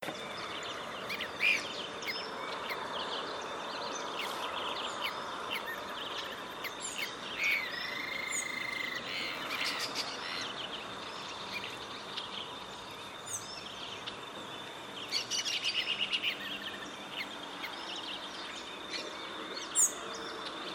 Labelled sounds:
Swainson's Flycatcher (Myiarchus swainsoni)
- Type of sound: song
- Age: adult
- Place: Parque Estadual Altamiro de Moura Pacheco, Goianápolis, Goiás, Brazil
- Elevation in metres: 800
- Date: 2022-10-16 5:53
- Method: in the hand